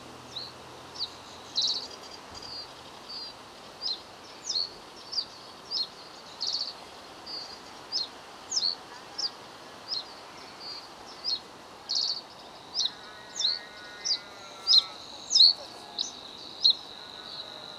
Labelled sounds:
Common Reed Bunting (Emberiza schoeniclus)
- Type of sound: song
- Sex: male
- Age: adult
- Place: Relais Equestre Genêts (near Genêts), Manche, Normandie, France
- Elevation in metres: 10
- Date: 2023-05-17 15:35